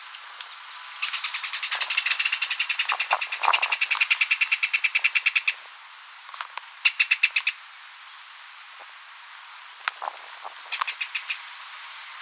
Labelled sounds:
Ringed Kingfisher (Megaceryle torquata)
- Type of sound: call
- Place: Anzalduas County Park, Hidalgo Co., TX, United States
- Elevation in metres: 30
- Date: 2016-10-13 14:30
- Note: High pass filter (1000Hz, 36dB roll off); Amplified (20dB)